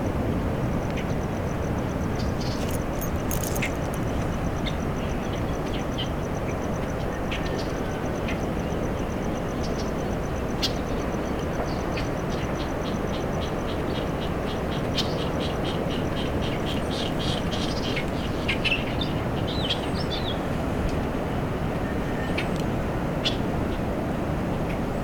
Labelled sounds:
Nauru Reed Warbler (Acrocephalus rehsei)
- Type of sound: song